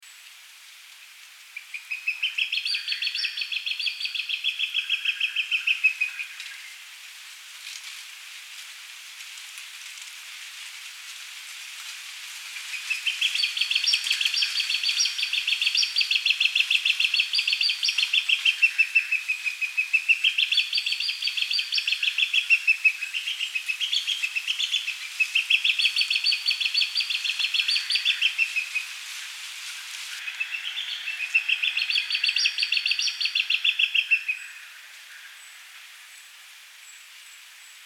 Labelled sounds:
Crowned Hornbill (Lophoceros alboterminatus)
- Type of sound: call
- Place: Amani Forest Reserve, Road to Amani from Muheza, Tanga Region, Tanzania
- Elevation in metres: 380
- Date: 2017-10-18 13:52